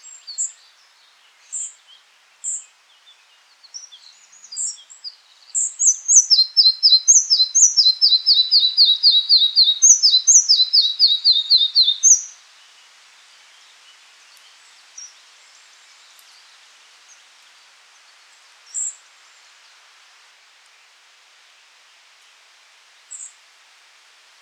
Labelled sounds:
Red-breasted Flycatcher (Ficedula parva)
- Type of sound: song